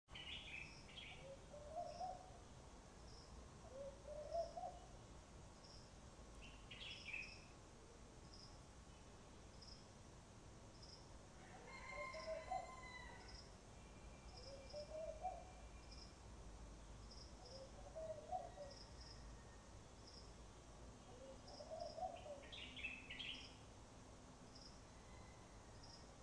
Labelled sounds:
Laughing Dove (Spilopelia senegalensis)
- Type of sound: song
- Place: Freetown, Western Area Urban, Western Area, Sierra Leone
- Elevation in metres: 40
- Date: 2018-09-19 06:00
- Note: I only trimmed the ends of the recording. The bird was in a tree above me